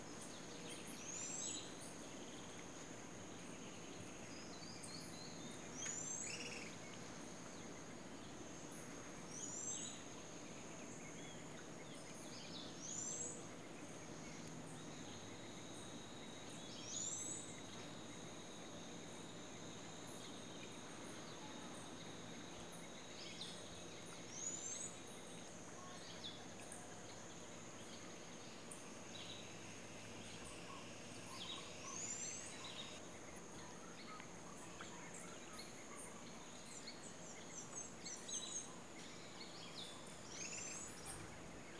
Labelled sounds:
Glaucous Tanager (Thraupis glaucocolpa)
- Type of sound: song
- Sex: male
- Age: adult
- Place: El Retiro; Sanare, Muncipio Autónomo Silva, Falcón, Venezuela
- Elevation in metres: 40
- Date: 2023-04-24 07:00